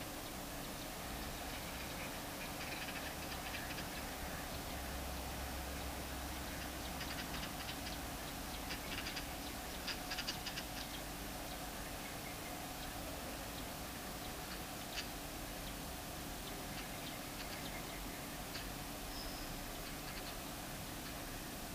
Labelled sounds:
Northern Shoveler (Spatula clypeata)
- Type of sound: call, flight call, nocturnal flight call
- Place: Rochefort, Charente-Maritime, Nouvelle-Aquitaine, France
- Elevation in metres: 10
- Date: 2024-03-21 20:30